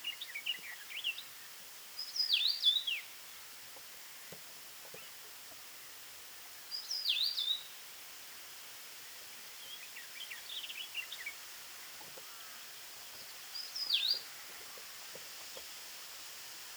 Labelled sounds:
Common Rosefinch (Carpodacus erythrinus)
- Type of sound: song